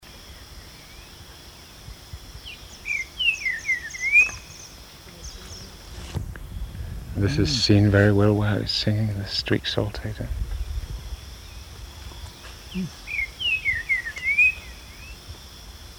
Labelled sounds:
Streaked Saltator (Saltator striatipectus)
- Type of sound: song
- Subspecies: peruvianus
- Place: Zamora-Chinchipe: between Valladolid and Palanda, Ecuador
- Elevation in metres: 1300
- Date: 2008-01-23 10:00